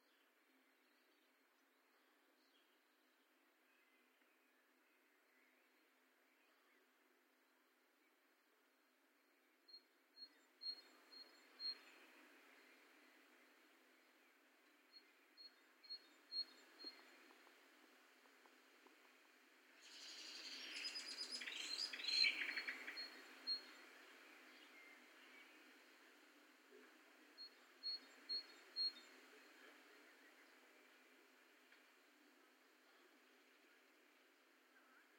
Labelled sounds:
Common Blackbird (Turdus merula)